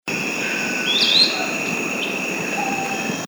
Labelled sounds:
Forest Elaenia (Myiopagis gaimardii)
- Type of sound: song
- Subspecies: gaimardii
- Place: Sucumbíos: Garzacocha, Ecuador
- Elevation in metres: 190
- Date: 2007-10-06